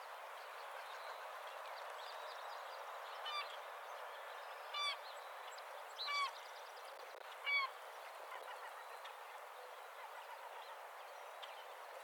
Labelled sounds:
Lesser Scaup (Aythya affinis)
- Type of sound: call
- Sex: female
- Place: Point Pleasant Beach, Ocean County, New Jersey, United States
- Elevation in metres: 0
- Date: 2022-03-18 09:00
- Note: Female chuck call